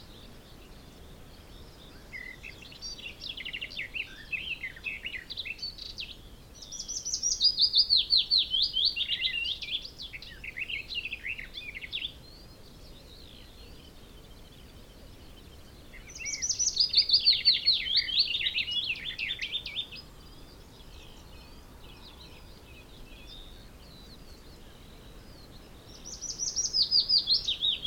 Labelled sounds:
Willow Warbler (Phylloscopus trochilus)
- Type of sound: song